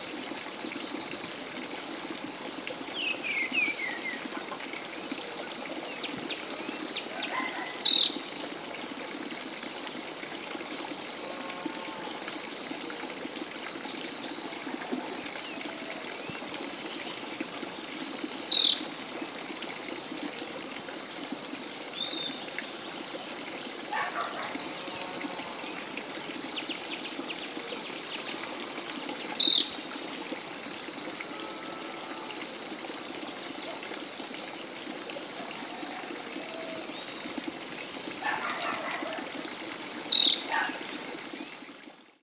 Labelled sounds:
Mottle-backed Elaenia (Elaenia gigas)
- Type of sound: call